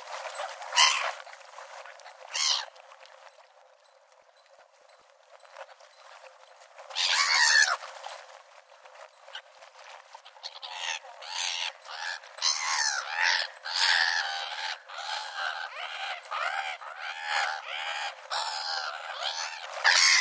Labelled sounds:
Black-headed Gull (Chroicocephalus ridibundus)
- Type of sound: call